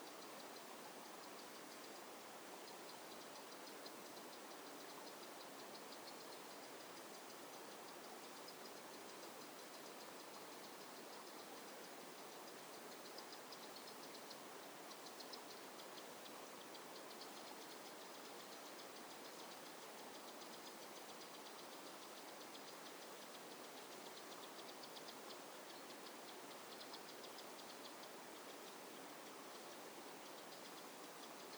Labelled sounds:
Eurasian Wren (Troglodytes troglodytes)
- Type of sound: call